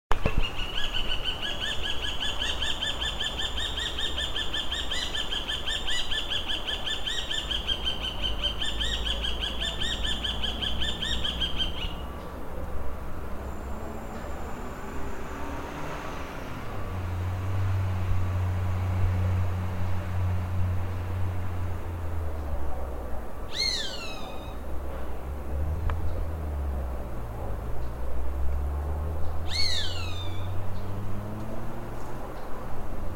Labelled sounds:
Roadside Hawk (Rupornis magnirostris)
- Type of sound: call, song
- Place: Parque Jardim Herculano, São Paulo, Brazil
- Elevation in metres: 750
- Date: 2010-10-09 09:30